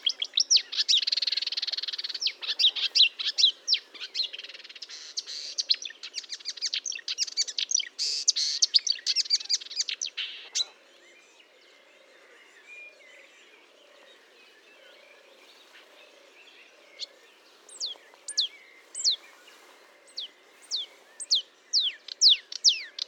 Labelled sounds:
Marsh Warbler (Acrocephalus palustris)
- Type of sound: song